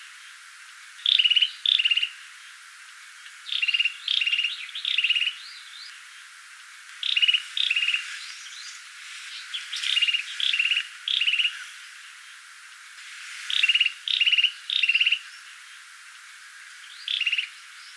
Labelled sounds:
Dark-necked Tailorbird (Orthotomus atrogularis)
- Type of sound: song
- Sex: male
- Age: adult
- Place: Tinsukia (near Digboi), Upper Assam Division, Assam, India
- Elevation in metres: 190
- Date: 2024-02-10 07:00